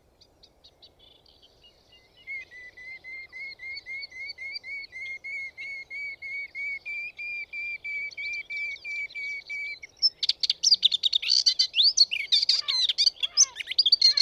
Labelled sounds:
Moustached Warbler (Acrocephalus melanopogon)
- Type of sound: song